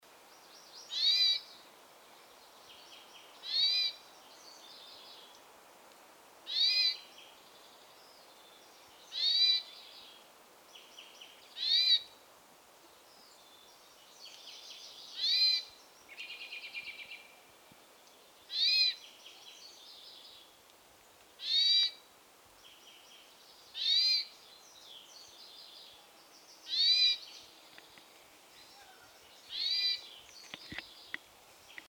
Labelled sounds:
Hermit Thrush (Catharus guttatus)
- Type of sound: alarm call
- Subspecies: auduboni
- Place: Marshall Gulch, Pima County, Arizona, United States
- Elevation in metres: 2550
- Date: 2011-06-08 09:41
- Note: Given just after a group of 20 or so hikers passed along the trail